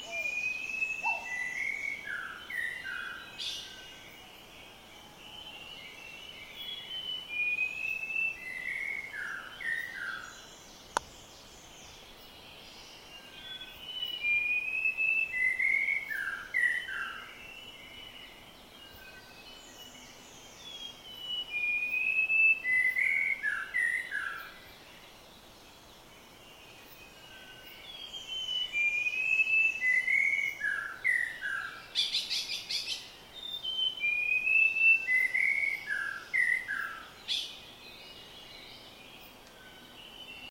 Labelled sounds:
Visayan Shama (Copsychus superciliaris)
- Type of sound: song